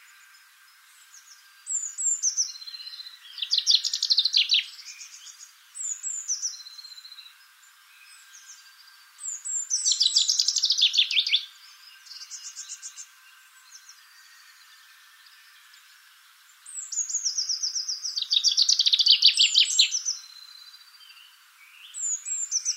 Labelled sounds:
Common Chaffinch (Fringilla coelebs)
- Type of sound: song